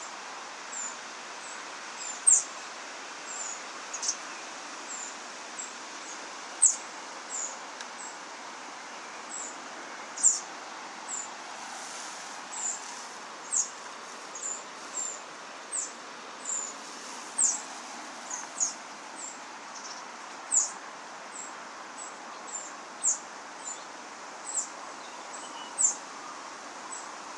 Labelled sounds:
Eurasian Wren (Troglodytes troglodytes)